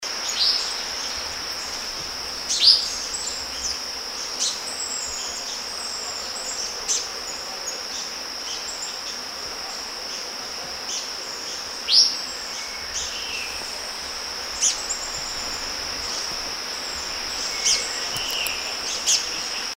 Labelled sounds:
Black-billed Weaver (Ploceus melanogaster)
- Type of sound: call
- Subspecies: melanogaster
- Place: Mount Oku, Bamenda Highlands, Cameroon
- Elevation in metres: 2300
- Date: 2012-04-05